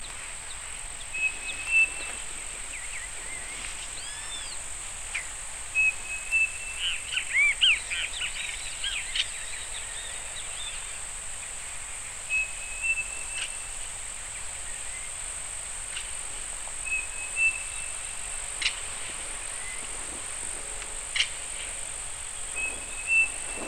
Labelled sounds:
Striped Cuckoo (Tapera naevia)